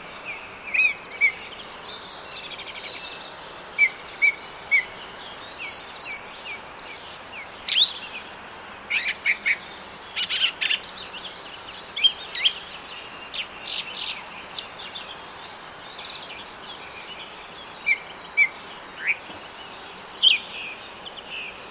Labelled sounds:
Song Thrush (Turdus philomelos)
- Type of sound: song